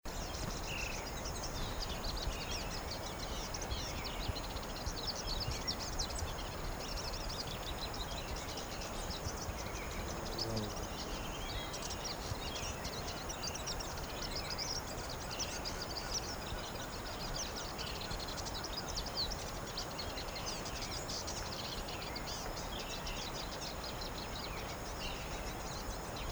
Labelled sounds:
Yellow-bellied Siskin (Spinus xanthogastrus)
- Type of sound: song
- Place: 9.5km NW Pedro Vicente Maldonado, Pichincha, Ecuador
- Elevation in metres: 410
- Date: 1997-07-18 07:30
- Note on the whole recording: Natural song from bird perched about 25m in crown of leguminous tree at open pasture